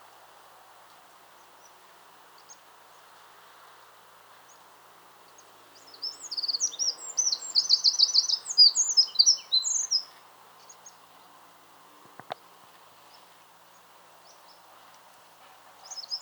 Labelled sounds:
Eurasian Wren (Troglodytes troglodytes)
- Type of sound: song